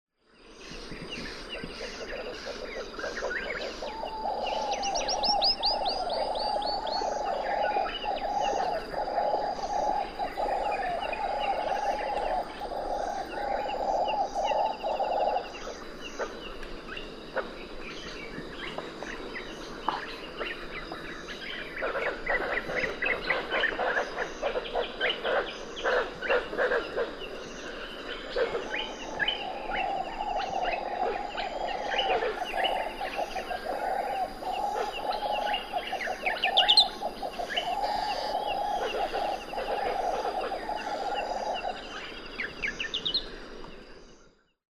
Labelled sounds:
Ross's Turaco (Tauraco rossae)
- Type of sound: call
- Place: Kibale National Park, Western Region, Uganda
- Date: 2022-06-20 10:00
- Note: Call and chorus